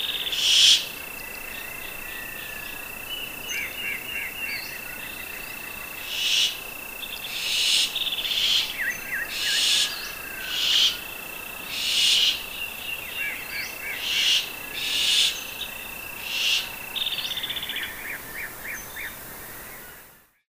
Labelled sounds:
Great Horned Owl (Bubo virginianus)
- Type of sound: call
- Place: Bird and Butterfly Garden, Tijuana River Valley Regional Park, San Diego Co, California, United States
- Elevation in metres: 10
- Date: 2019-07-09 05:11
- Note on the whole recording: unknown age